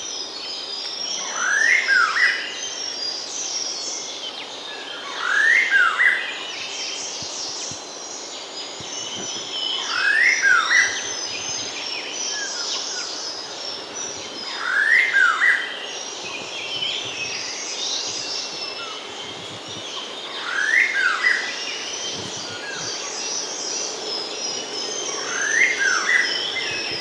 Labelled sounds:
Silver-eared Laughingthrush (Trochalopteron melanostigma)
- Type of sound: song
- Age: adult
- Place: Doi Inthanon National Park, Chiang Mai, Thailand
- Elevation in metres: 1600
- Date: 2024-02-28 06:00